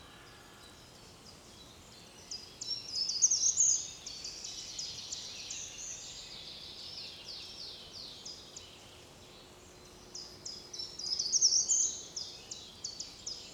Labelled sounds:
Short-toed Treecreeper (Certhia brachydactyla)
- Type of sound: song
- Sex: male
- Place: Leersum, Utrechtse Heuvelrug, Utrecht, Netherlands
- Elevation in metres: 5
- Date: 2020-06-10 8:25